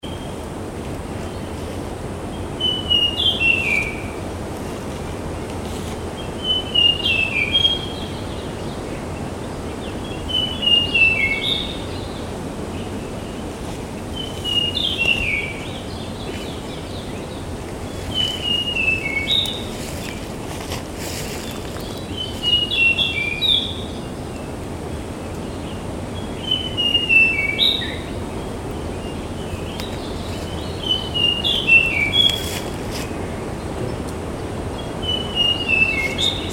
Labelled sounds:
Olive-flanked Ground Robin (Cossypha anomala)
- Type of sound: song
- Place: Chowo Forest patch, Nyika NP, Malawi
- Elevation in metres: 2200
- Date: 2017-11-30 10:30